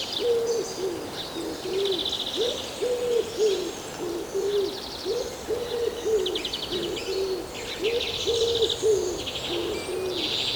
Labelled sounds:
Common Wood Pigeon (Columba palumbus)
- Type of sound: song
- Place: Gedser, Danmarksgade, Denmark
- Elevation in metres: 8
- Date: 2017-04-16 05:35